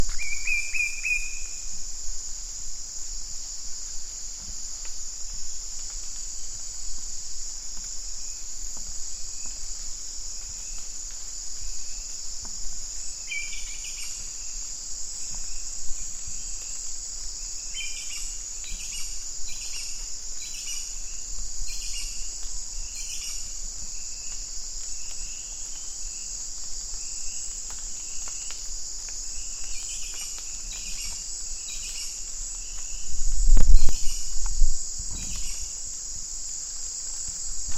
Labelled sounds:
Ringed Woodpecker (Celeus torquatus)
- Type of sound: call, song
- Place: Faro, Brazil